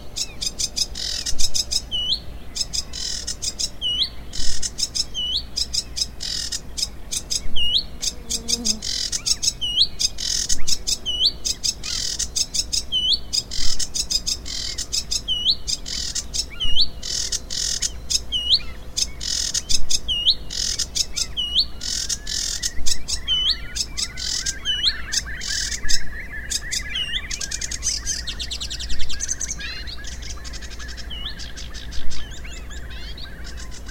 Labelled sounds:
Sedge Warbler (Acrocephalus schoenobaenus)
- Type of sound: song